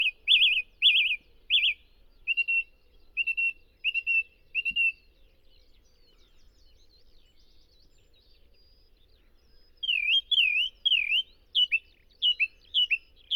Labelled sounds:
Song Thrush (Turdus philomelos)
- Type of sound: song
- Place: Ryedale District (near Helperthorpe), North Yorkshire, England, United Kingdom
- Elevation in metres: 80
- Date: 2017-06-02 05:58